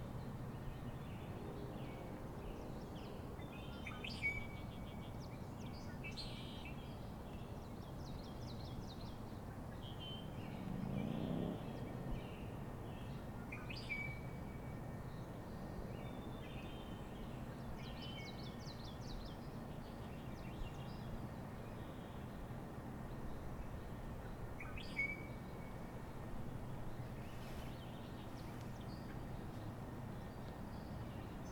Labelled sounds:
Red-winged Blackbird (Agelaius phoeniceus)
- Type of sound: song